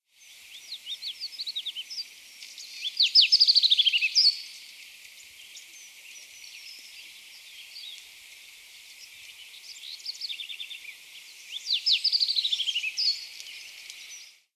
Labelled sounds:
Black-lored Yellowthroat (Geothlypis auricularis)
- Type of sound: song
- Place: San Marcos area, Cajamarca, Peru
- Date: 2008-01-10 07:00
- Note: ID certainty 100%. (Archiv. tape 528 side A track 54 seq. A)